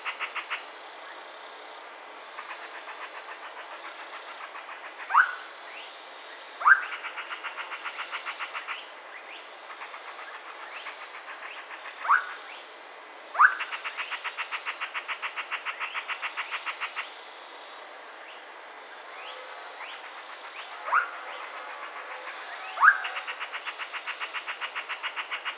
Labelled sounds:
Rusty-cheeked Scimitar Babbler (Erythrogenys erythrogenys)
- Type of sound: call